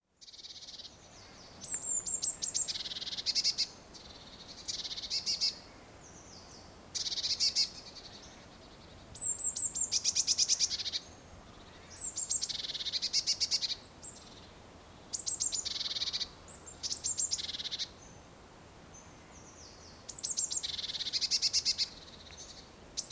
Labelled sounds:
Eurasian Blue Tit (Cyanistes caeruleus)
- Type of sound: alarm call, call
- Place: Naturpark Stromberg-Heuchelberg, Baden-Württemberg, Germany
- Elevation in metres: 320
- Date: 2017-02-04 13:00